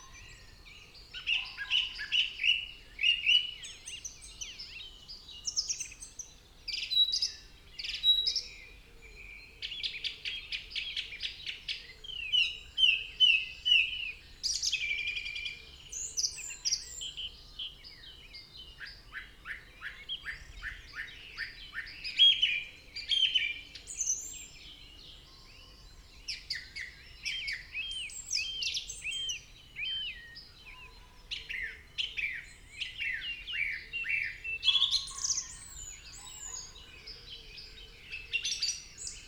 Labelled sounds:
Song Thrush (Turdus philomelos)
- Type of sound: song